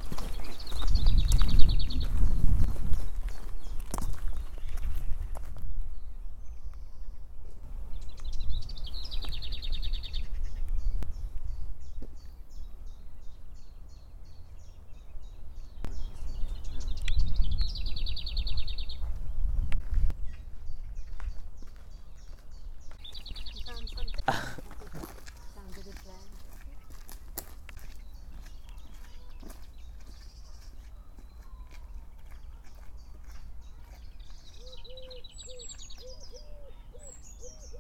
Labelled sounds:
Lesser Whitethroat (Curruca curruca)
- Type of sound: song